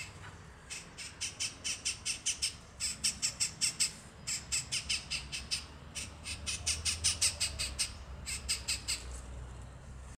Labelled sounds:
Rufous-backed Wren (Campylorhynchus capistratus)
- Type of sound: alarm call